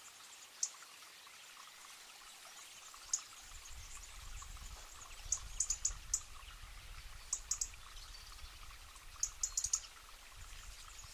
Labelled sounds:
European Robin (Erithacus rubecula)
- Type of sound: call